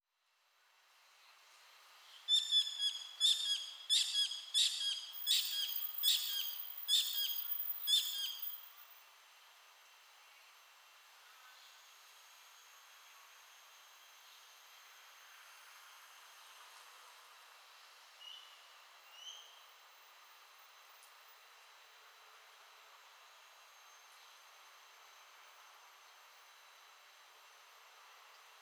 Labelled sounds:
Collared Kingfisher (Todiramphus chloris)
- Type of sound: alarm call, flight call
- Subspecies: humii
- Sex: male
- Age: adult
- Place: Fort Canning Park, Singapore
- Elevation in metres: 20
- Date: 2023-05-28 17:00